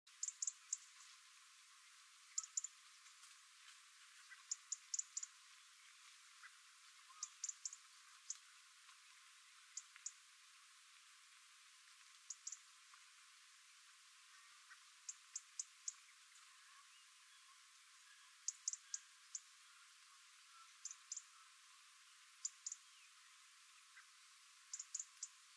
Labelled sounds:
European Robin (Erithacus rubecula)
- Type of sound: call
- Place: universidad pablo olavide, sevilla, andalucía, Spain
- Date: 2015-11-29